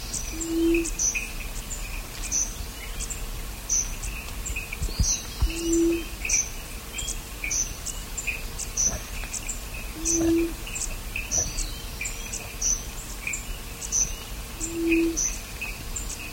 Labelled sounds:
White-throated Quail-Dove (Zentrygon frenata)
- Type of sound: song